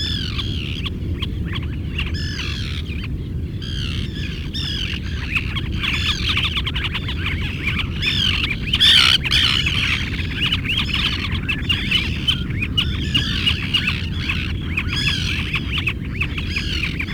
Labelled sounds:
Semipalmated Plover (Charadrius semipalmatus)
- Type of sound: call